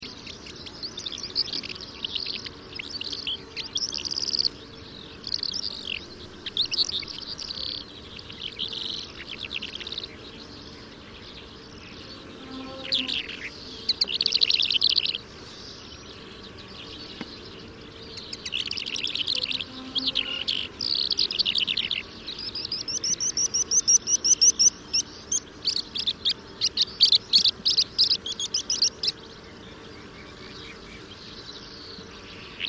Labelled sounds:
Calandra Lark (Melanocorypha calandra)
- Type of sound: song
- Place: Timoneda d'Alfés, Lleida, Catalonia, Spain
- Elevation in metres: 190
- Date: 2015-04-25 11:31
- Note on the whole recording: Bird perched on a small bush showing an interesting behavior. While it sings raises head feathers forming a crest, wing dropped and tail raised